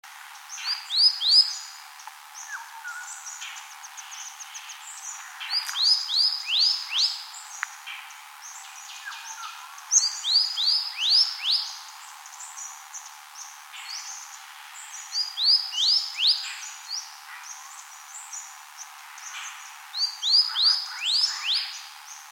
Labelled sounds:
Scarlet Minivet (Pericrocotus speciosus)
- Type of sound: song
- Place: Sabsadao Station, Thablan National Park, Thailand
- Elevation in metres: 280
- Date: 2017-02-12 09:00